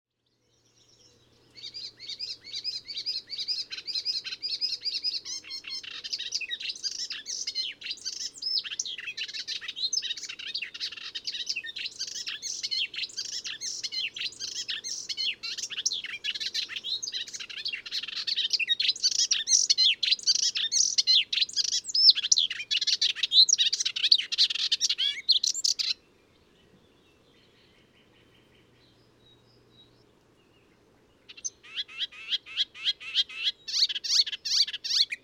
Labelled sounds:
Melodious Warbler (Hippolais polyglotta)
- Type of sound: song
- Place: Arrondissement de Chalon-sur-Saône (near Longepierre), Saône-et-Loire, Bourgogne-Franche-Comté, France
- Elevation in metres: 180
- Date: 2023-04-30 10:00